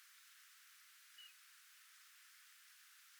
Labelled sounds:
Little Ringed Plover (Charadrius dubius)
- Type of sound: flight call, nocturnal flight call
- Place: Oldenburg, Niedersachsen, Germany
- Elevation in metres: 10
- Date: 2021-03-17 20:58
- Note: While NocMig Recording. I suspect it's a plover but i don't know which one. Unfortunately there's only one call. I edited the Audio with noise cancelling and a high passed filter. Seems to be a little ringed plover